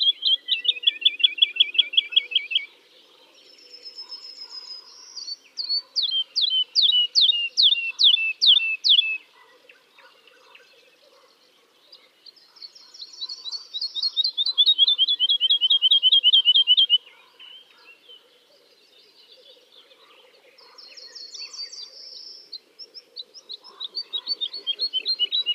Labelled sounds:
Woodlark (Lullula arborea)
- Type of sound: song